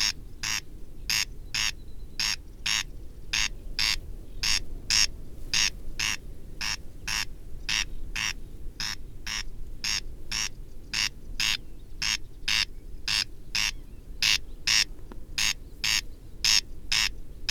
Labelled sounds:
Corn Crake (Crex crex)
- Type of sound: song